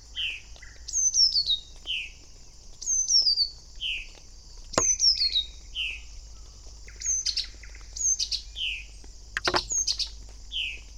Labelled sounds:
Blyth's Reed Warbler (Acrocephalus dumetorum)
- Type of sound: song